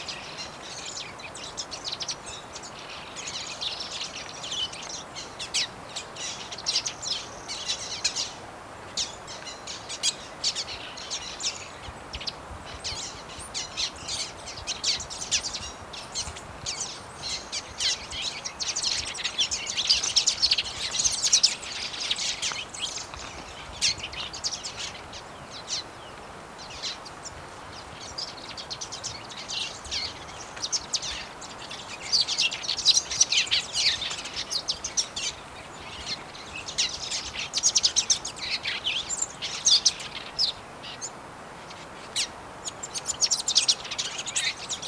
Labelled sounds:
Black-and-white Seedeater (Sporophila luctuosa)
- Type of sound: song